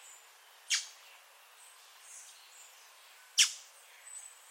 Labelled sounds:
Puerto Rican Tanager (Nesospingus speculiferus)
- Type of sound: call
- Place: Bosque Estatal Maricao, Puerto Rico
- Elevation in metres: 800
- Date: 2016-03-13 08:00